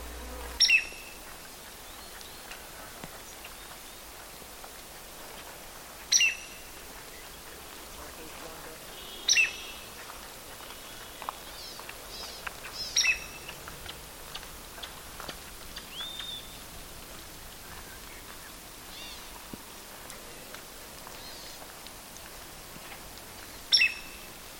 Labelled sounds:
Groove-billed Ani (Crotophaga sulcirostris)
- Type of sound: call
- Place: Balsas, Cajamarca, Peru
- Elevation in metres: 1500
- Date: 2014-05-13 13:00